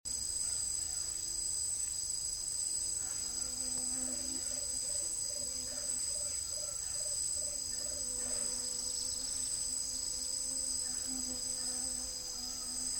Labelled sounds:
Lemon-throated Barbet (Eubucco richardsoni)
- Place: PNN Chiribiquete, cunaré- Amú, Colombia
- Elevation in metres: 350
- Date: 2001-01-02